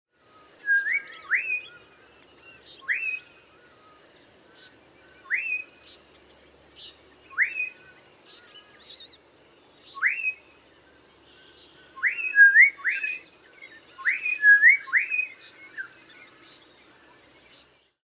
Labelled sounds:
Southern Boubou (Laniarius ferrugineus)
- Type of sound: song
- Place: Nylsvley Nature Reserve, Limpopo, South Africa
- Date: 2013-02-03 06:00